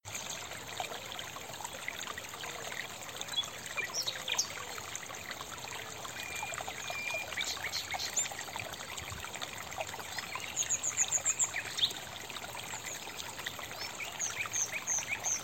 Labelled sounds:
Common Nightingale (Luscinia megarhynchos)
- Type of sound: alarm call, call, song
- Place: Cuenca Alta del Manzanares (near Soto del Real), Madrid, Comunidad de Madrid, Spain
- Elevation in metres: 900
- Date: 2020-05-02 9:33
- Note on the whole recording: Grabado en bosque claro de Quejigos, Robles y sotobosque de buena densidad